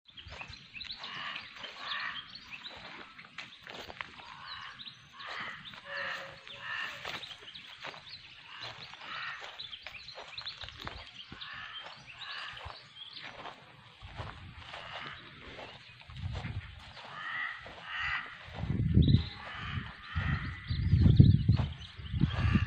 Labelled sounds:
Cape Crow (Corvus capensis)
- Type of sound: call
- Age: adult
- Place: Murungaru area, North Kinangop grasslands, Kenya
- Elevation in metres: 2400
- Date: 2021-08-13 11:48
- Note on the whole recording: birds on top of a cypress tree